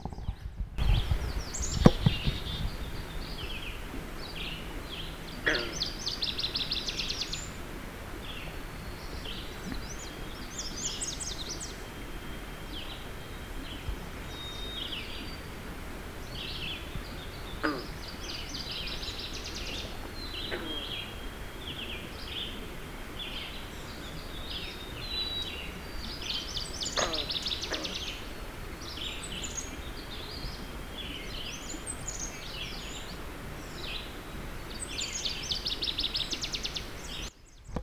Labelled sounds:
Northern Waterthrush (Parkesia noveboracensis)
- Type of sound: song
- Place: Lot 42 (near Saint Peters Bay), Kings County, Prince Edward Island, Canada
- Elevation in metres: 40
- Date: 2019-06-29 08:34